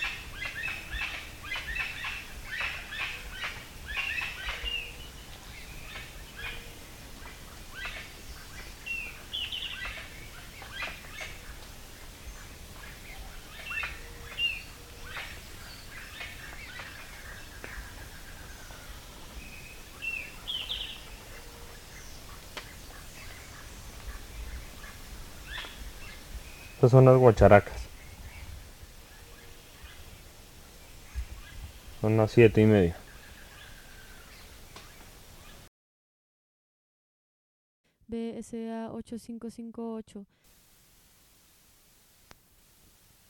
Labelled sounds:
Colombian Chachalaca (Ortalis columbiana)
- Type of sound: call